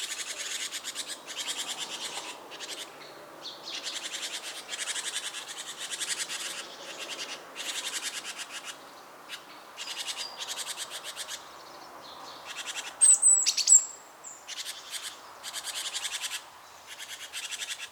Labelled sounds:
Great Tit (Parus major)